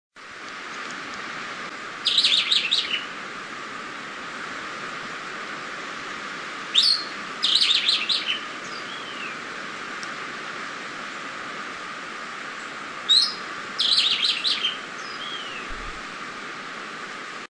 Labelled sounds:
Sombre Greenbul (Andropadus importunus)
- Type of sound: song
- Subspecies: importunus
- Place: Tsitsikamma National Park, Eastern Cape, South Africa
- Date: 2004-03-19